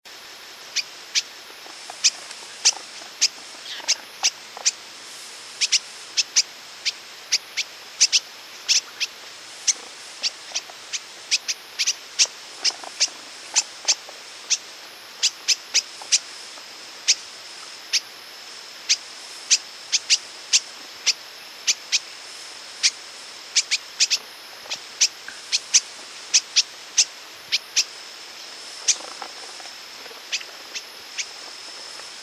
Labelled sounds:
Grey-throated Warbling Finch (Microspingus cabanisi)
- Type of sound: alarm call
- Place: Rio Branco do Sul, Paraná, Brazil
- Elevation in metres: 740
- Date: 1995-02-19 13:25
- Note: DCB 065-1